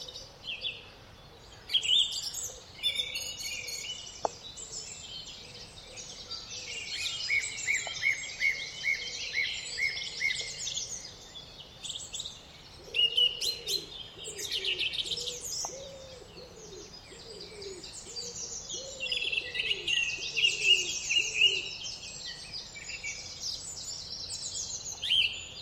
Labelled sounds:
Song Thrush (Turdus philomelos)
- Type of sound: song